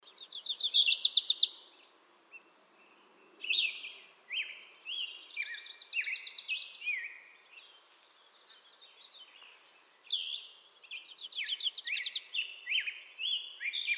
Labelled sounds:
Grace's Warbler (Setophaga graciae)
- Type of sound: call, song
- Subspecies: graciae
- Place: Twilight Campground, Pinaleno Mountains, Graham County, Arizona, United States
- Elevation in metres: 2300
- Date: 2016-05-20 07:33
- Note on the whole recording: song of one, another in the background; some calls